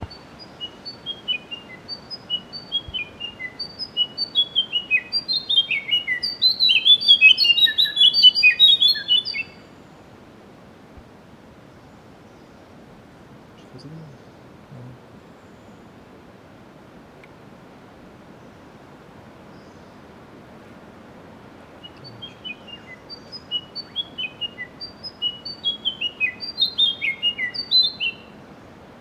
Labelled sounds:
White-browed Shortwing (Brachypteryx montana)
- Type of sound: song
- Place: Mount Kerinci, West Sumatra, Sumatra, Indonesia
- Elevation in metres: 2000
- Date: 2009-08-28